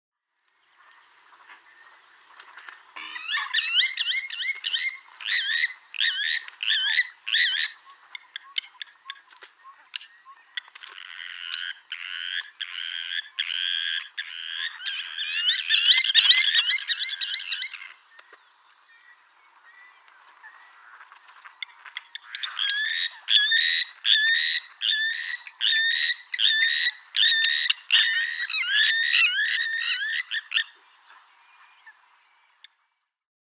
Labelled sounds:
Blacksmith Lapwing (Vanellus armatus)
- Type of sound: call
- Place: Ladysmith area, Kwazulu-Natal, South Africa
- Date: 2014-10-27 10:00